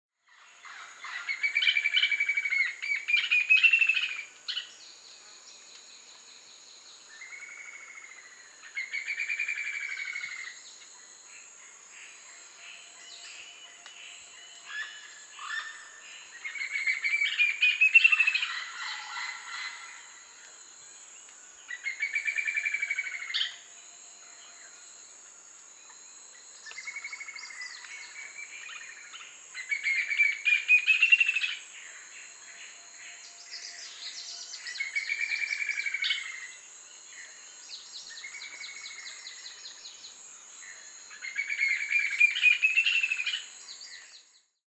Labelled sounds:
Dusky Antbird (Cercomacroides tyrannina)
- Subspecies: saturatior